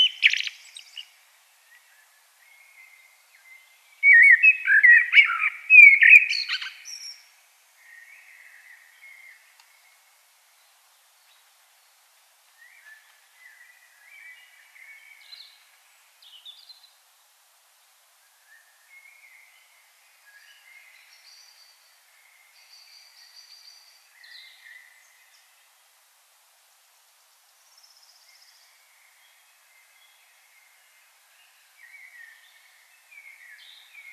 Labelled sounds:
Common Blackbird (Turdus merula)
- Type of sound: song